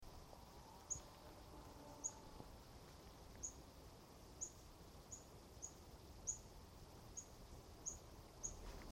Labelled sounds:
Ashy-throated Warbler (Phylloscopus maculipennis)
- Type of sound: call
- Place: DarapNambuRd, West Sikkim, Sikkim, India
- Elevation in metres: 1600
- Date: 2016-01-05 08:00